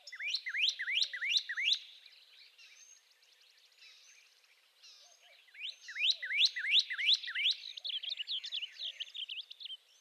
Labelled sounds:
Pyrrhuloxia (Cardinalis sinuatus)
- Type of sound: song